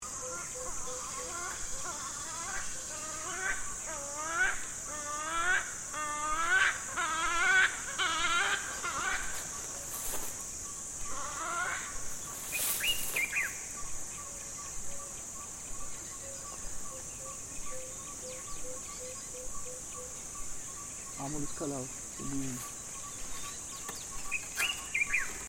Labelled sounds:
Black-and-white-casqued Hornbill (Bycanistes subcylindricus)
- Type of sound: flight call, song
- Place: Mbam et Djerem National Park, main forest transect, ecotone savanna-forest, Cameroon
- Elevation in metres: 800
- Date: 2019-03-06 09:00
- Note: Same male as XC468036, but three minutes later